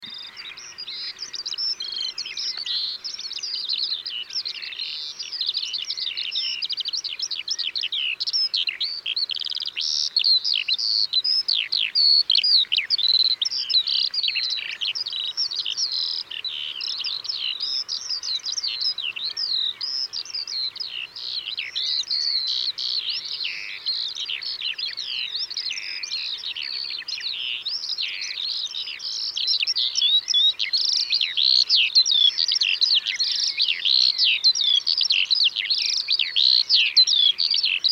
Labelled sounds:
Eurasian Skylark (Alauda arvensis)
- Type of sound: song
- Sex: male
- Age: adult
- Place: Arrondissement de Dijon (near Is-sur-Tille), Côte-d'Or, Bourgogne-Franche-Comté, France
- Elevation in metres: 260
- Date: 2023-06-18 09:00
- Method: in the hand